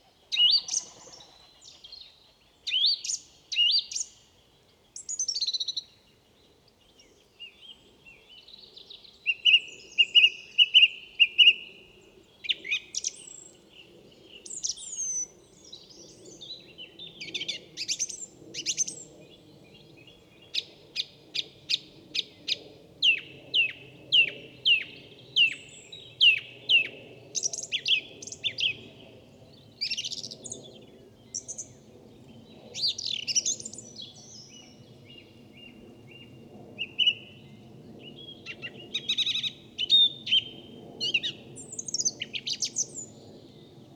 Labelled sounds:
Song Thrush (Turdus philomelos)
- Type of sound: song